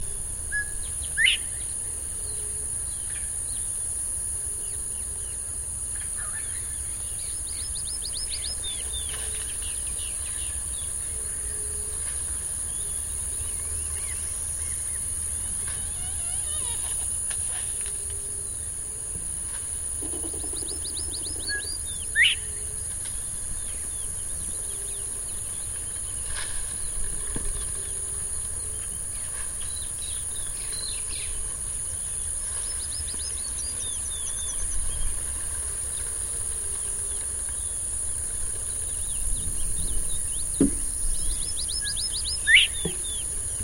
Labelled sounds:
Northern Bobwhite (Colinus virginianus)
- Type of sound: song
- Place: Rancho Isla, Papantla, Veracruz, Mexico
- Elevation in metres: 180
- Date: 2017-04-04 16:00